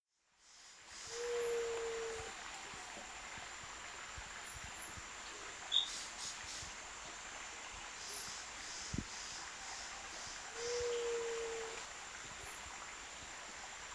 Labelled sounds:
Grey-chested Dove (Leptotila cassinii)
- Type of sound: song
- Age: adult
- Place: Esquipulas, Quepos. Puntarenas, Costa Rica
- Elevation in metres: 260
- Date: 2020-04-09 09:30
- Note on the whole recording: recording has been filtering to rid of enviromental noise